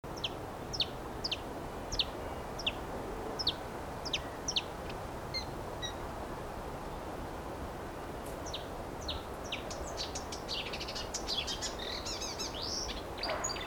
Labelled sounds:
Marsh Warbler (Acrocephalus palustris)
- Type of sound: song
- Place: Warszawa, Wyścigi, Poland
- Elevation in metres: 100
- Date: 2012-05-23 12:51